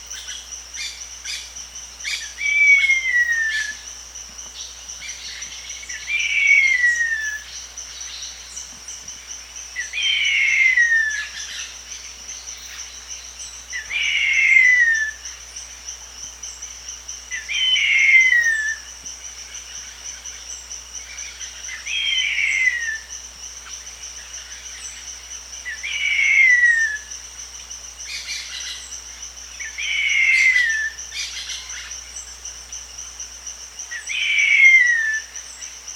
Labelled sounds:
Cinnamon Attila (Attila cinnamomeus)
- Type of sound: call